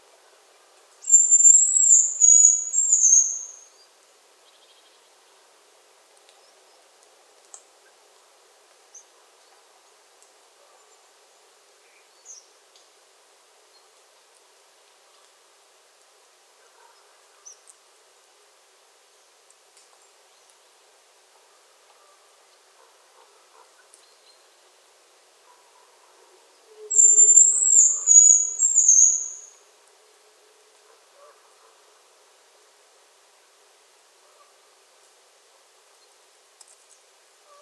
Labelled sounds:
Hazel Grouse (Tetrastes bonasia)
- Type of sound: song